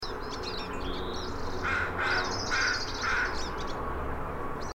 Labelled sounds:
American Crow (Corvus brachyrhynchos)
- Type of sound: Recorded on a Marantz PMD661 recorder using a Sennheiser ME66 microphone. playback-used:no